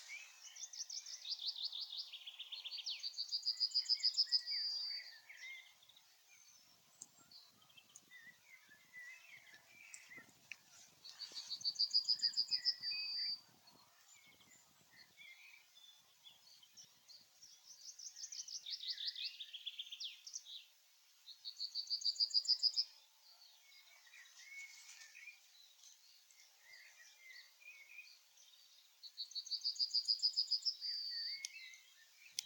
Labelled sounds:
Yellowhammer (Emberiza citrinella)
- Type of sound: song
- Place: Gmina Osieczna (near Świerczyna), leszczyński, wielkopolskie, Poland
- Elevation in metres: 70
- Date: 2019-04-01 16:30
- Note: Sunny and clear sky. Bit windy. Bird sitting on a perch; forest edge changing into a field. High pass filter 12 db 2500 Hz